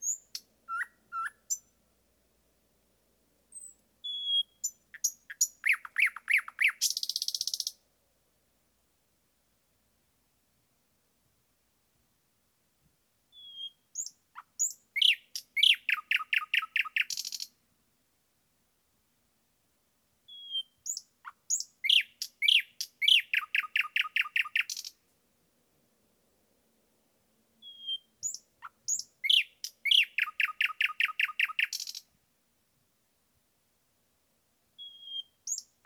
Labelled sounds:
Thrush Nightingale (Luscinia luscinia)
- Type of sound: song